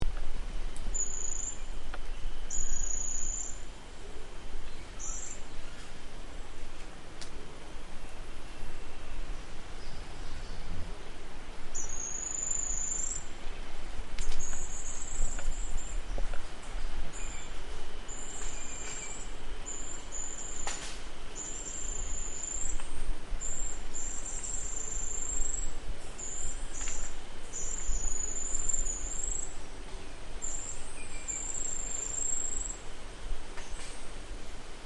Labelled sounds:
Golden-crowned Spadebill (Platyrinchus coronatus)
- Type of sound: song
- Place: Cristalino Jungle Lodge, MT, Brazil
- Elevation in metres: 260
- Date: 2011-09-24 08:15
- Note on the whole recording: Dry, reedy trills. A pair of birds seen, very actively moving through understory. Along the Manakin trail in terra firme forest. Score refers to loudest portions of cut